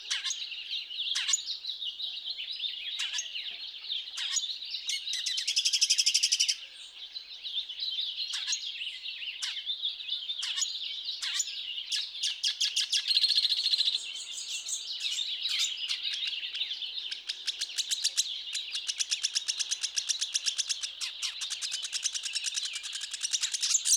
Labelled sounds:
White-throated Towhee (Melozone albicollis)
- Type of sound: call, song
- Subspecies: albicollis
- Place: Oaxaca, San Augustin Etla, terreno de Golf, Mexico
- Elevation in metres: 1700
- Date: 2020-05-08 07:00
- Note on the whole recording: wiltronics mono amplified Tascam Dr05